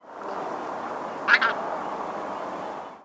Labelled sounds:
Tundra Bean Goose (Anser serrirostris)
- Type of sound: nocturnal flight call
- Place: Tartu, Tartu City, Tartu maakond, Estonia
- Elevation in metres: 70
- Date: 2020-03-26 21:00